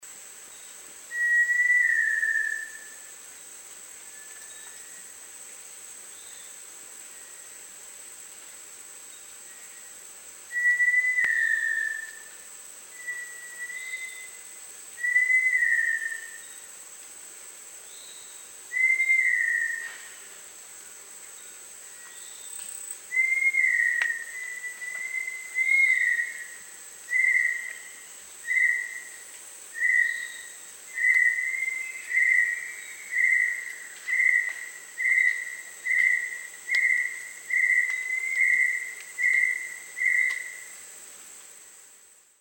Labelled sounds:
Little Tinamou (Crypturellus soui)
- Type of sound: song
- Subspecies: albigularis
- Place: Guajará-Mirim, RO. c.20 km SE of Pakaas Palafitas Lodge, Brazil
- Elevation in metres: 130
- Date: 2003-03-30 10:28